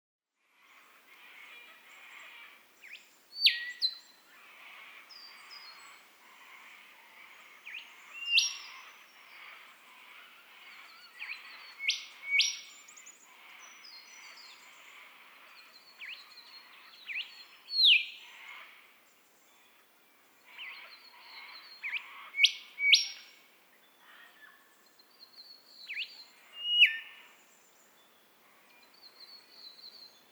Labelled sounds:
Rufous Whistler (Pachycephala rufiventris)
- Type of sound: song
- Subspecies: rufiventris
- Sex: male
- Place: Goldie, Macedon Ranges Shire, Victoria, Australia
- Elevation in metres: 550
- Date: 2020-10-12 08:30